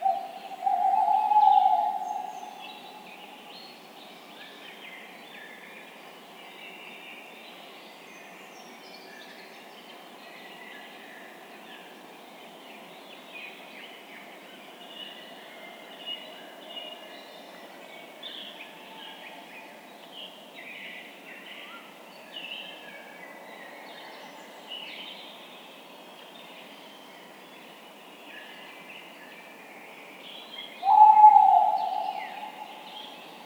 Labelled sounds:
Tawny Owl (Strix aluco)